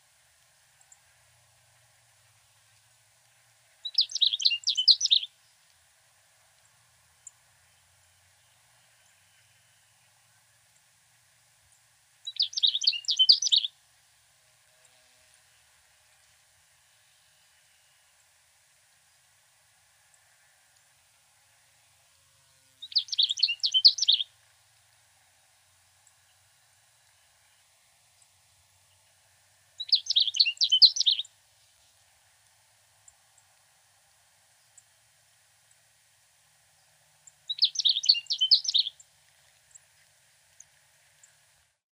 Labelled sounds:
Bell's Sparrow (Artemisiospiza belli)
- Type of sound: song